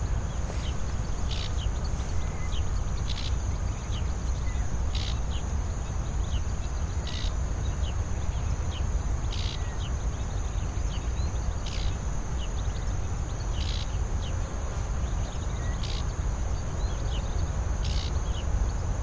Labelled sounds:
Eurasian Reed Warbler (Acrocephalus scirpaceus)
- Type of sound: call